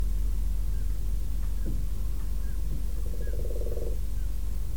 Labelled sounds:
Common Scoter (Melanitta nigra)
- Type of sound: flight call, nocturnal flight call
- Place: Great Britain (near Hunmanby), North Yorkshire, England, United Kingdom
- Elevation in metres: 60
- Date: 2021-03-21 23:08